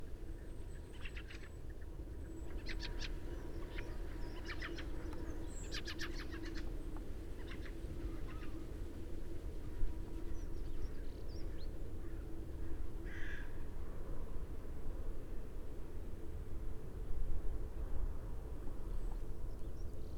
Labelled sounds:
Fieldfare (Turdus pilaris)
- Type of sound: call, flight call
- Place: Ryedale District (near Helperthorpe), North Yorkshire, England, United Kingdom
- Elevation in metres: 80
- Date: 2018-04-05 06:04